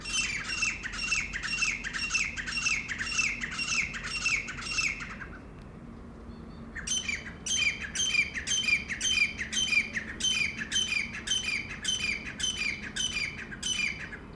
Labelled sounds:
Grey Francolin (Ortygornis pondicerianus)
- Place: Gurugram, Gurgaon, Haryana, India
- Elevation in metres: 260
- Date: 2021-12-12 17:30
- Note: Two individuals were calling. There was a distant group that was also calling